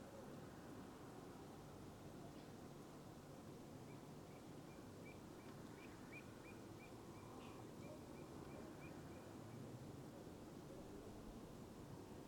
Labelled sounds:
Pied Avocet (Recurvirostra avosetta)
- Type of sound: nocturnal flight call
- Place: Moeskroen, Henegouwen, Waals Gewest, Belgium
- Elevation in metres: 30
- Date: 2020-06-01 00:10